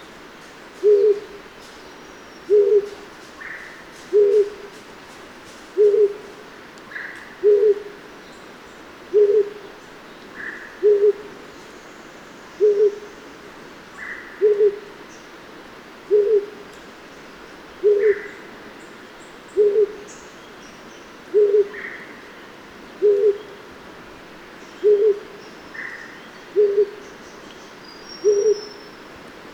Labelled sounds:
Brush Bronzewing (Phaps elegans)
- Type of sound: song
- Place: Mountain Valley, Winterbrook Falls Forest Reserve, Tas, Australia
- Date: 2012-01-06 19:52